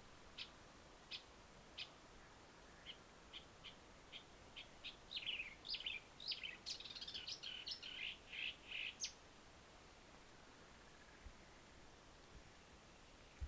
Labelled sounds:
Marsh Warbler (Acrocephalus palustris)
- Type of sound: song